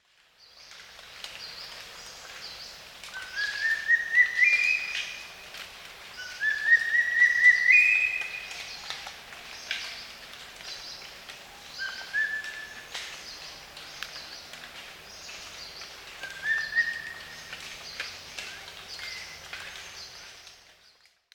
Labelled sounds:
Changeable Hawk-Eagle (Nisaetus cirrhatus)
- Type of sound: call
- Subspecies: limnaeetus
- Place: Bardia National Park, Bheri, Mid-Western Region, Nepal
- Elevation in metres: 160
- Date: 2013-01-09 10:00